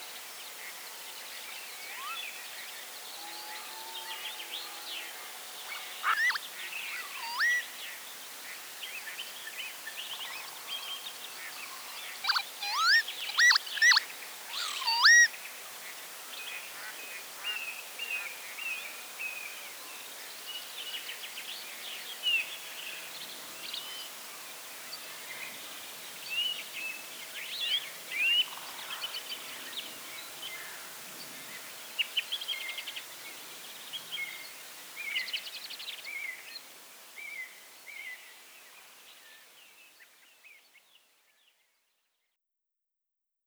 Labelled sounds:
Northern Lapwing (Vanellus vanellus)